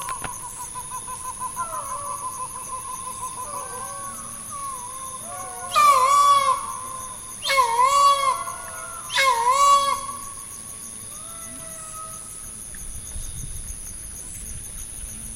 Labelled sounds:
Green Peafowl (Pavo muticus)
- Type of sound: call
- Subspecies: muticus
- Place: Alas Purwo National Park, Indonesia
- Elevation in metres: 5
- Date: 2016-09-04 17:00